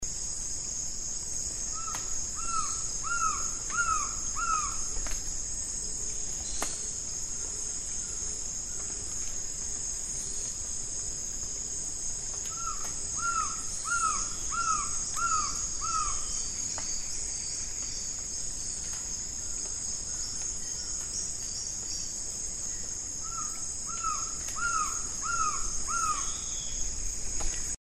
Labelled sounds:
Amazonian Trogon (Trogon ramonianus)
- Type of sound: song
- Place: Orellana, Ecuador
- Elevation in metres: 240
- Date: 2012-12-20 09:00